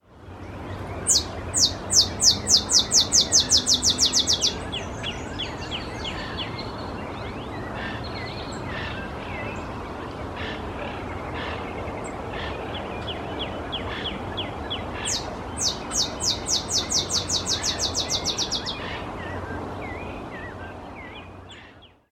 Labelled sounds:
Olive Sparrow (Arremonops rufivirgatus)
- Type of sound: song
- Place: Frontera Audubon, Weslaco, Hidalgo County, Texas, United States
- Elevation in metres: 30
- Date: 2016-04-06 08:24